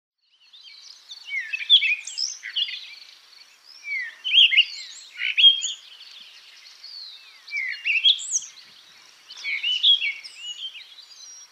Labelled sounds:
Cape Robin-Chat (Cossypha caffra)
- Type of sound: song
- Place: South of Swellendam, Western Cape, South Africa
- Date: 2017-09-28 17:00